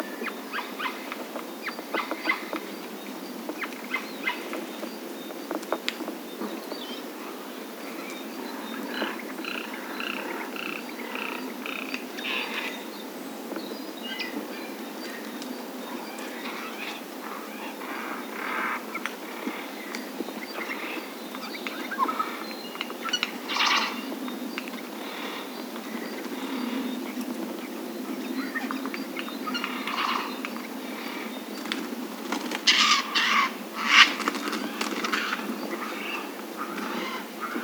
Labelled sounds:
Eurasian Jay (Garrulus glandarius)
- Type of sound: call, song
- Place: Berlin, Berlin, Germany
- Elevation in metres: 40
- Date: 2017-03-22 09:30
- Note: 9 birds